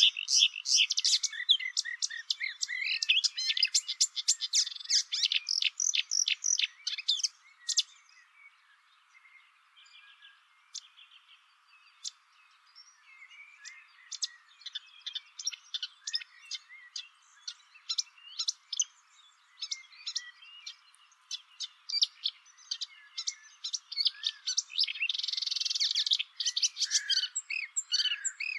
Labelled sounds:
Marsh Warbler (Acrocephalus palustris)
- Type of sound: song